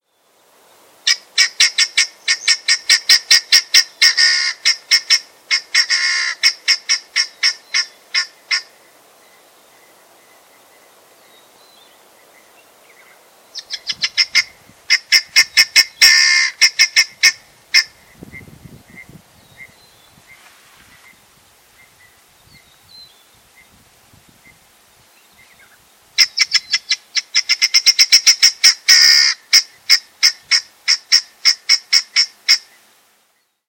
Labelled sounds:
Helmeted Guineafowl (Numida meleagris)
- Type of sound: call
- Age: adult
- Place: Fish River lighthouse, Eastern Cape, South Africa
- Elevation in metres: 60
- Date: 2019-11-15 08:02
- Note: Calling from fairly open bush early in the morning